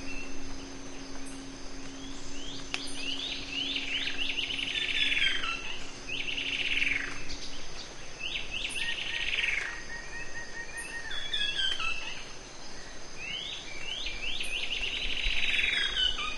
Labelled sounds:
Bluish-slate Antshrike (Thamnomanes schistogynus)
- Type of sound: song